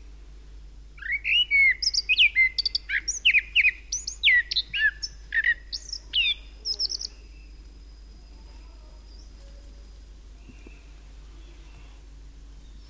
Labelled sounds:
Sichuan Thrush (Zoothera griseiceps)
- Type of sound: song